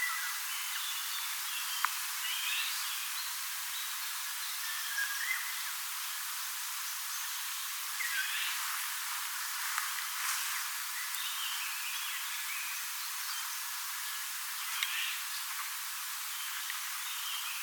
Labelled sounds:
Eurasian Golden Oriole (Oriolus oriolus)
- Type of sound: song